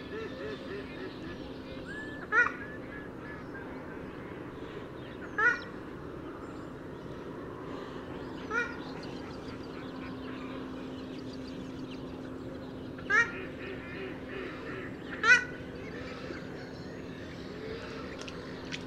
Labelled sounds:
Western Swamphen (Porphyrio porphyrio)
- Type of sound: call